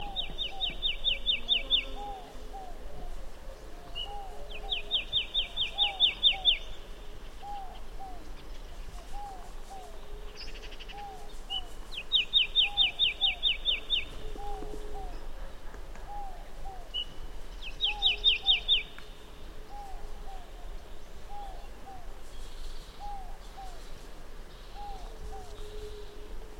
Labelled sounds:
Golden Vireo (Vireo hypochryseus)
- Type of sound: song
- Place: canyon del sabino Santa María Tecomavaca, Santa María Tecomavaca, Oaxaca, Mexico
- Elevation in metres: 650
- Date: 2016-05-22 11:00